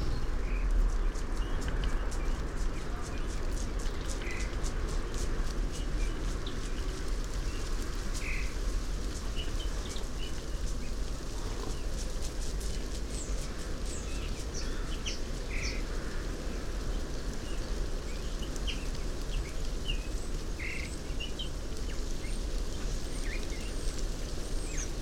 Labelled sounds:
Eurasian Bullfinch (Pyrrhula pyrrhula)
- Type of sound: subsong